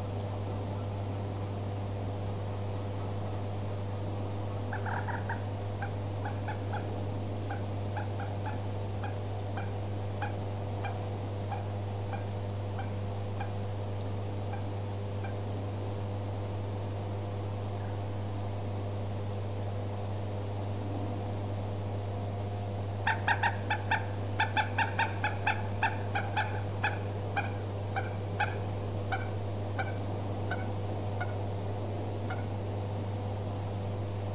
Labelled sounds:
Common Moorhen (Gallinula chloropus)
- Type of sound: nocturnal flight call